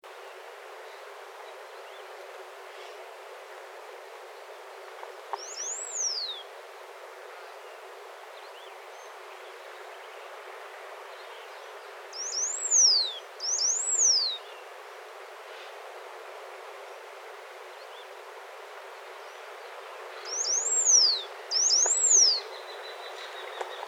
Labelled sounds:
Blue Finch (Porphyrospiza caerulescens)
- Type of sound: song
- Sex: male
- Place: Santana do Riacho, Minas Gerais, Brazil
- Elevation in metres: 800
- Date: 2013-12-21 11:30